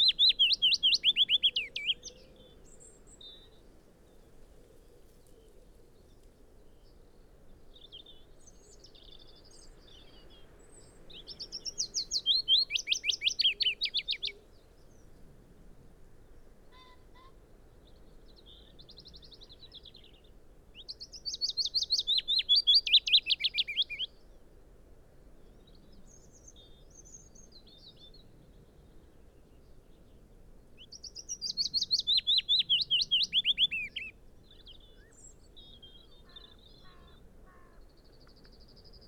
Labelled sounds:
Willow Warbler (Phylloscopus trochilus)
- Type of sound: song